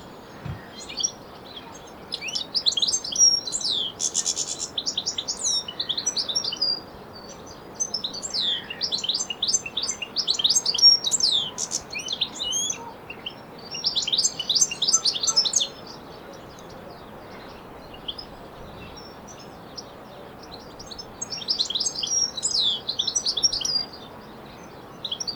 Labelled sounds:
European Goldfinch (Carduelis carduelis)
- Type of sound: subsong